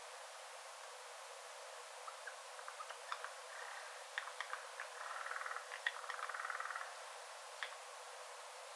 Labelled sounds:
Eurasian Jay (Garrulus glandarius)
- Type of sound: subsong
- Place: Bobingen / Schwettinger -in Bayern, Germany
- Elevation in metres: 516
- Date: 2018-09-06